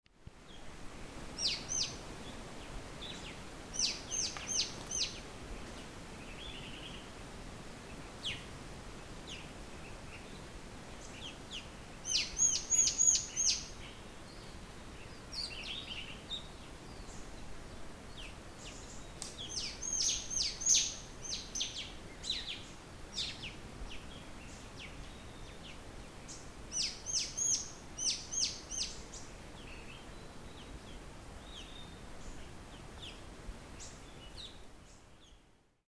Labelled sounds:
Mountain Bulbul (Ixos mcclellandii)
- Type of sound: call
- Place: Doi Lang, near Upper Army Checkpoint, Thailand
- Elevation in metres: 2000
- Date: 2008-11-15 11:30